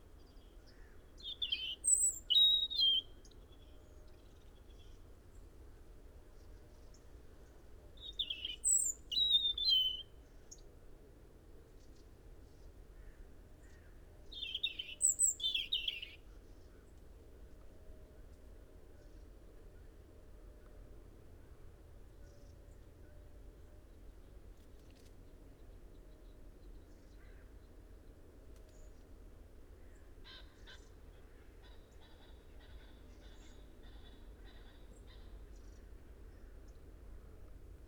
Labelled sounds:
European Robin (Erithacus rubecula)
- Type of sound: song